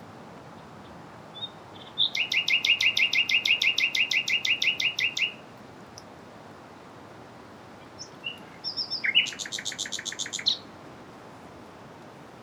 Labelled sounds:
Common Nightingale (Luscinia megarhynchos)
- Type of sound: song